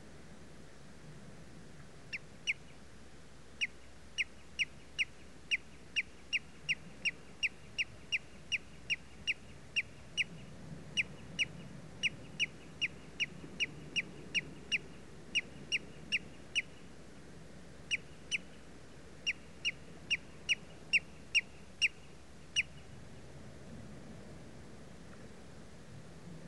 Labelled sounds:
Common Redshank (Tringa totanus)
- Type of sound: alarm call
- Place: Barleycove, County Cork, Ireland
- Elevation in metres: 0
- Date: 2022-07-09 07:00